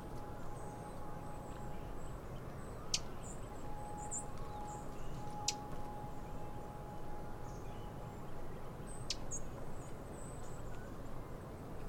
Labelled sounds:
Lincoln's Sparrow (Melospiza lincolnii)